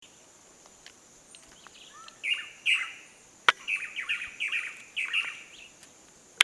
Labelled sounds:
Blue Manakin (Chiroxiphia caudata)
- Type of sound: song
- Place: São Francisco do Sul, Santa Catarina, Brazil
- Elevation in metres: 10
- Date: 2012-12-24 09:30